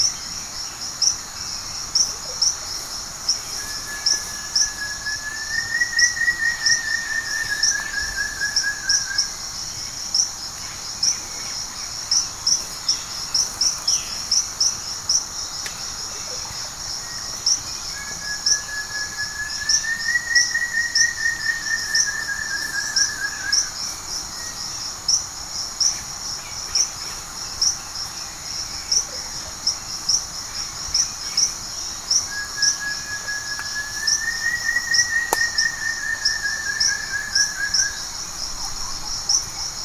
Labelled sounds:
Rufous-fronted Antthrush (Formicarius rufifrons)
- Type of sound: song
- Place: Reserva Inkaterra, Tambopata, Madre de Dios, Peru
- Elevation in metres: 190
- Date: 2012-12-02 07:00
- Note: In degraded river-edge forest